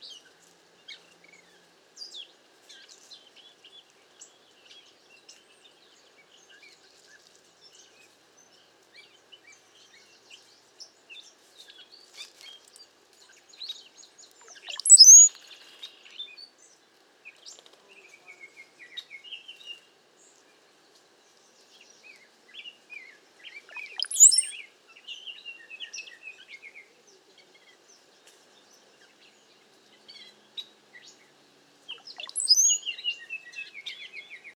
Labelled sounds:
Brown-headed Cowbird (Molothrus ater)